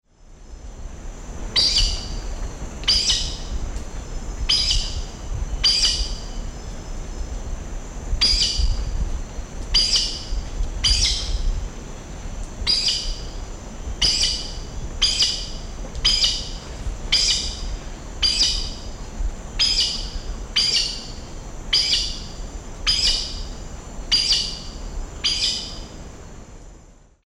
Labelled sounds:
Stripe-billed Aracari (Pteroglossus sanguineus)
- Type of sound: call
- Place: Esmeraldas: Charco Vicente, Río San Miguel, Cotacachi-Cayapas Ecological Reserve, Ecuador